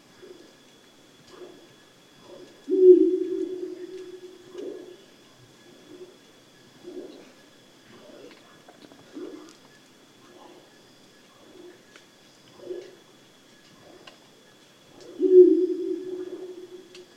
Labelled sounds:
Vermiculated Fishing Owl (Scotopelia bouvieri)
- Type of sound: song